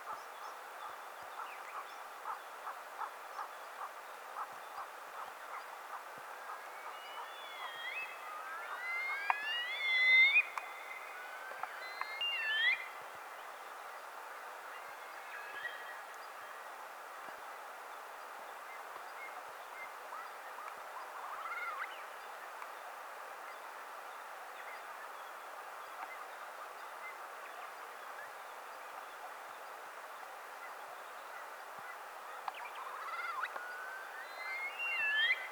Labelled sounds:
Altai Snowcock (Tetraogallus altaicus)